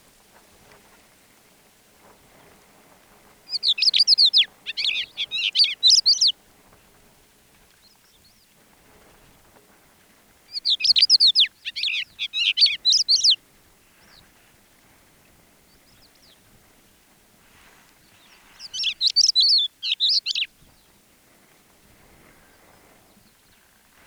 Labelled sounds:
Thekla's Lark (Galerida theklae)
- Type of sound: song